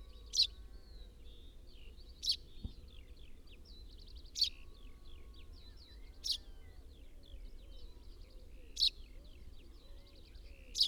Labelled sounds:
Common Chaffinch (Fringilla coelebs)
- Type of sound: call